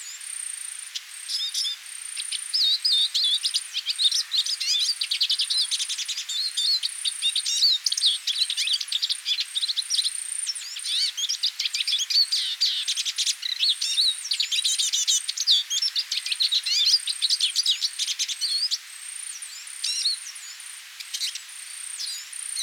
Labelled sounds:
Eurasian Siskin (Spinus spinus)
- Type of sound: song